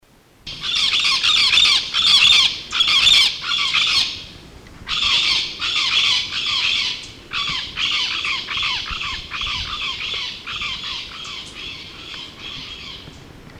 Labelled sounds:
Bronze-winged Parrot (Pionus chalcopterus)
- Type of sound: flight call
- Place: Guayas: Cerro La Torre, Ecuador
- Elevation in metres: 650
- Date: 1992-07-14 12:20